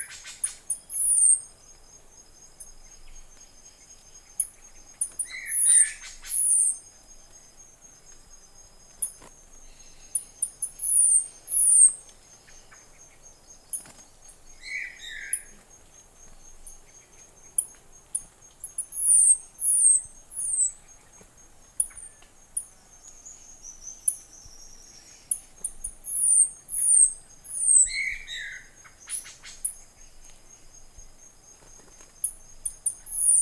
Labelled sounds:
Pectoral Sparrow (Arremon taciturnus)
- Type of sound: canto